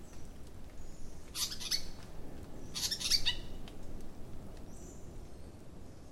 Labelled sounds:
Rarotonga Monarch (Pomarea dimidiata)
- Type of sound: call
- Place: Avatiu Valley, Avarua, Rarotonga, Cook Islands, New Zealand
- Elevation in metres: 150
- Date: 2018-10-12 11:00